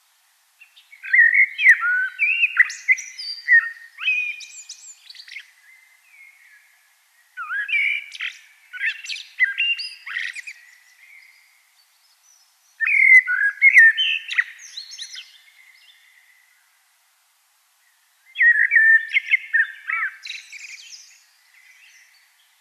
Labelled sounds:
Common Blackbird (Turdus merula)
- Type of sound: song